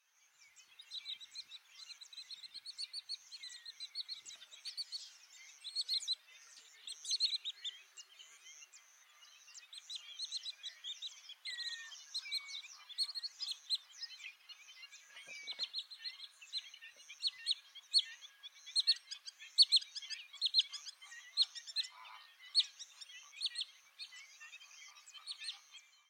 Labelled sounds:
Wood Sandpiper (Tringa glareola)
- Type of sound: flight call
- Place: Technopôle, Dakar, Senegal
- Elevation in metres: 0
- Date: 2016-08-15 08:00